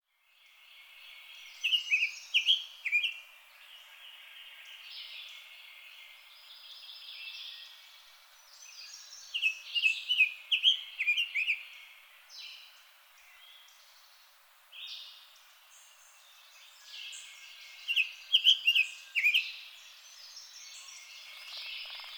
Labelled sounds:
Summer Tanager (Piranga rubra)
- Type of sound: song
- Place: Sewanee, Franklin County, Tennessee, United States
- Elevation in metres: 580
- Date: 2007-05-06 06:46